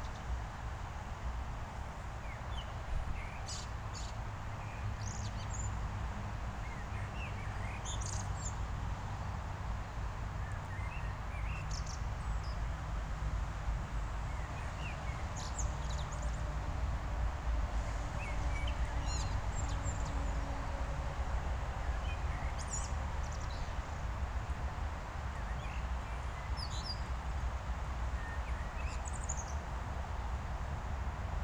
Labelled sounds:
Common Blackbird (Turdus merula)
- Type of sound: song